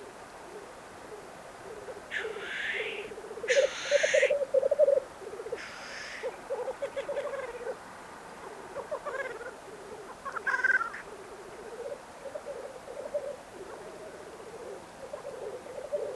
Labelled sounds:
Black Grouse (Lyrurus tetrix)